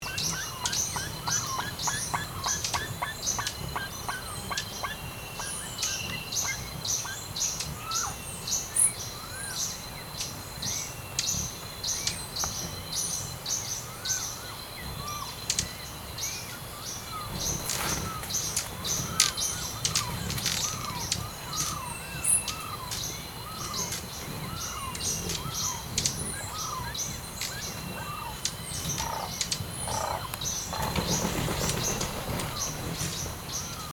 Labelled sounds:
Band-tailed Guan (Penelope argyrotis)
- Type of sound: call
- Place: RNA El Dorado, Sierra de Santa Marta, Magdalena, Colombia
- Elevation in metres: 2000
- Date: 2023-08-15 05:30
- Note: Group of 10+ birds near feeders at lodge in cloud forest